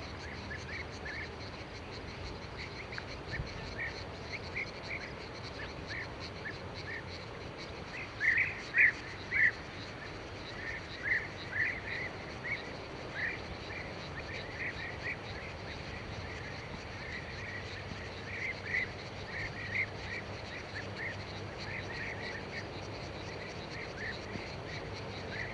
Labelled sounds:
European Bee-eater (Merops apiaster)